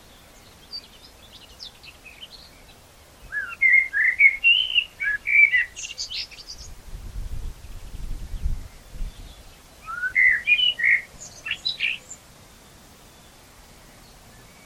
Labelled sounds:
Common Blackbird (Turdus merula)
- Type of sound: song